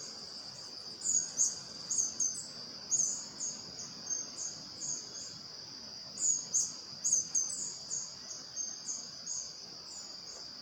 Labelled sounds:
Rufous-tailed Hummingbird (Amazilia tzacatl)
- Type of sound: dawn song